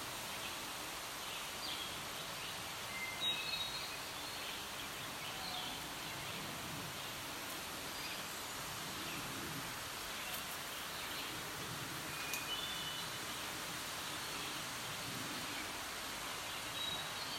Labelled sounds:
Hermit Thrush (Catharus guttatus)
- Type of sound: song